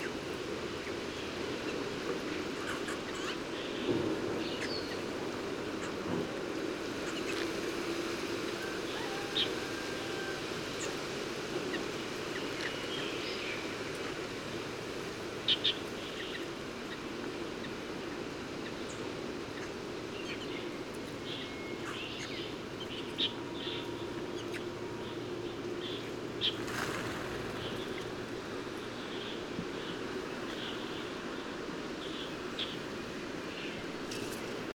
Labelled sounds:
Brambling (Fringilla montifringilla)
- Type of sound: call